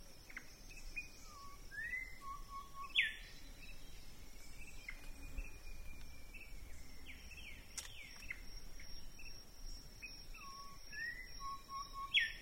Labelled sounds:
Antioquia Wren (Thryophilus sernai)
- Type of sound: song